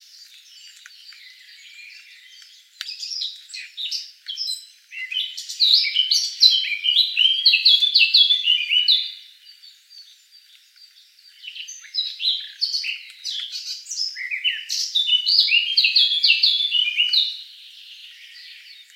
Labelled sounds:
Eurasian Blackcap (Sylvia atricapilla)
- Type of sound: song
- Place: Siebentischwald, Augsburg, Bavarian Swabia, Bavaria, Germany
- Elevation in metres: 500
- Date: 2013-05-25 07:30